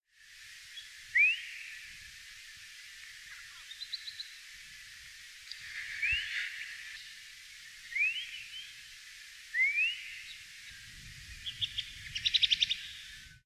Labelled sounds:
Dark-winged Miner (Geositta saxicolina)
- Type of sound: call
- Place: Pomacocha Lake, Junín, Peru
- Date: 2008-08-08 06:45
- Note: ID certainty 70%. (Archiv. tape 539 side A track 13 seq. A)